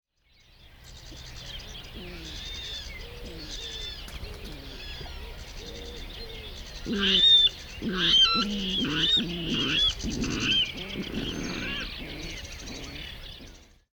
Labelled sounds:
Water Rail (Rallus aquaticus)
- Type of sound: song
- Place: Sala Municipality, Västmanland County, Sweden
- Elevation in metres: 60
- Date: 2022-06-04 23:30